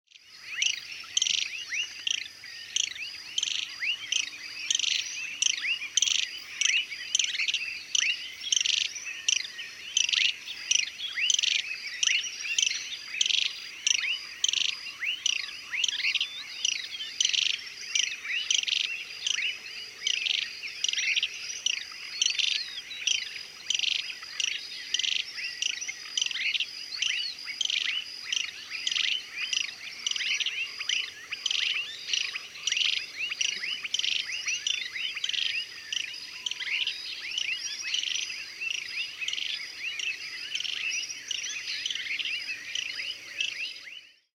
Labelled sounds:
Plain-crested Elaenia (Elaenia cristata)
- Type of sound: dawn song
- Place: Zanderij, Airport area, Suriname
- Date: 2014-03-14